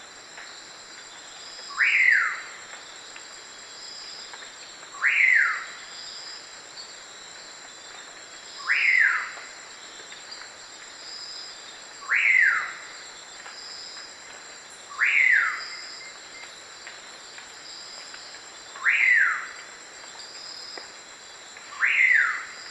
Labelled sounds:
Pauraque (Nyctidromus albicollis)
- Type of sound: song